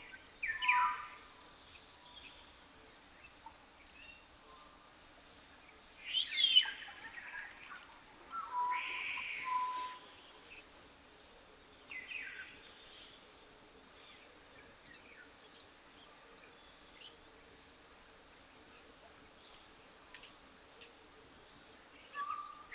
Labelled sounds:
Yellow-fronted Parrot (Poicephalus flavifrons)
- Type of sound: call